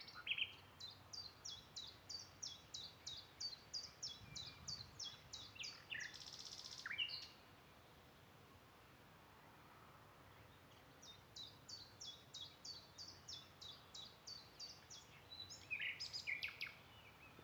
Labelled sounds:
Common Nightingale (Luscinia megarhynchos)
- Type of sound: song